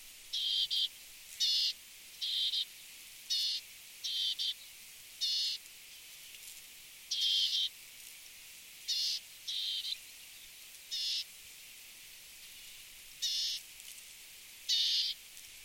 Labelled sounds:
Rock Wren (Salpinctes obsoletus)
- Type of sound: begging call
- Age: juvenile
- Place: Chinle, Apache County, Arizona, United States
- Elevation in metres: 1700
- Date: 2015-05-07 14:47
- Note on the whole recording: Recorded with Sennheiser ME64 /K6 microphone & Olympus LS-14 recorder. Modifications: Removed Frequency Band 0-2300; Amplified 15 dB Note: This recording is 13:47 Arizona Time Same individual as XC253940